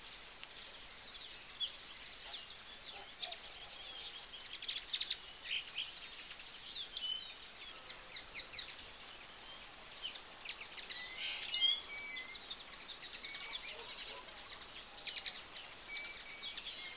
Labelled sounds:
Common Linnet (Linaria cannabina)